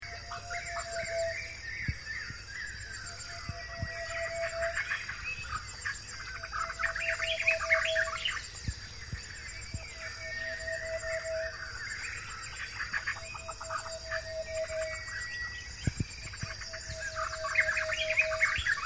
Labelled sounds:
Lowland Sooty Boubou (Laniarius leucorhynchus)
- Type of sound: song
- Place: Gola Forest, Sierra Leone
- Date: 2006-12-13